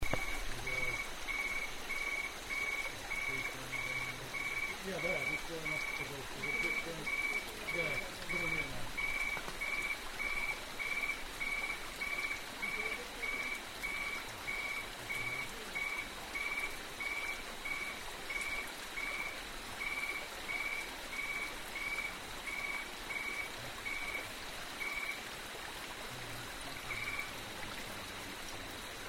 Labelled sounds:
Tatama Tapaculo (Scytalopus alvarezlopezi)
- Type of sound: song
- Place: Galapagos Road, El Cairo / San Jose del Palmar, Valle del Cauca / Choco, W Andes, Colombia
- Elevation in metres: 1420
- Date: 2012-03-21 12:30